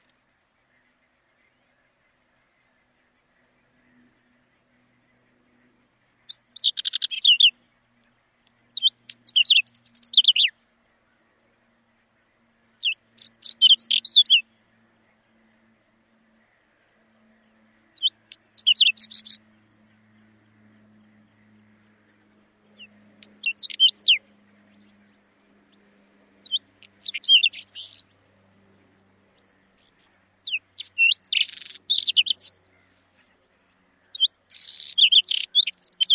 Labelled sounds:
Whinchat (Saxicola rubetra)